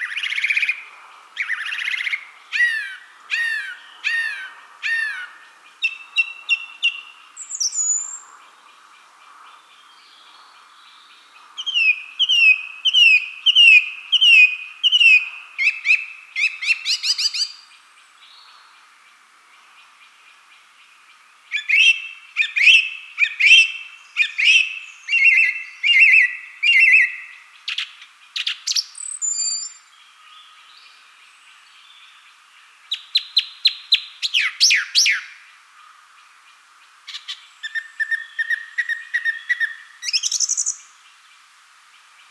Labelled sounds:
Song Thrush (Turdus philomelos)
- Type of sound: song